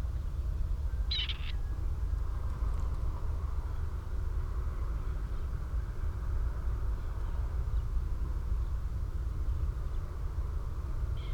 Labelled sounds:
Grey Partridge (Perdix perdix)